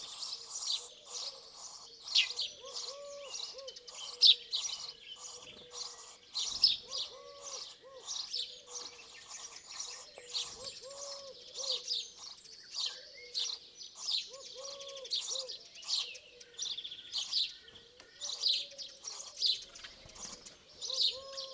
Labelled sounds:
Eurasian Tree Sparrow (Passer montanus)